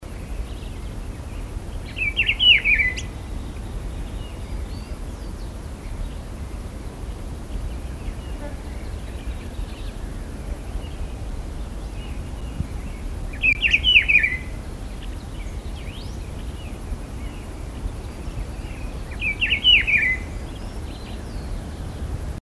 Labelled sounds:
Rufous-browed Peppershrike (Cyclarhis gujanensis)
- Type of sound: song
- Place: Santiago del Estero: Destacamento Aybal, PN Copo, Argentina
- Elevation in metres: 160
- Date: 2021-11-13 08:27